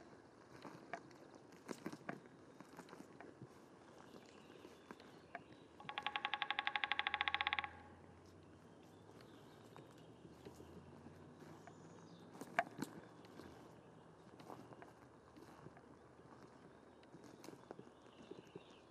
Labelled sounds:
American Three-toed Woodpecker (Picoides dorsalis)
- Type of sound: drumming